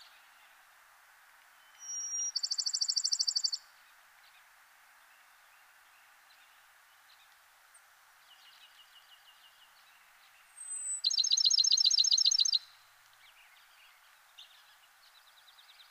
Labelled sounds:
Bachman's Sparrow (Peucaea aestivalis)
- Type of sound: song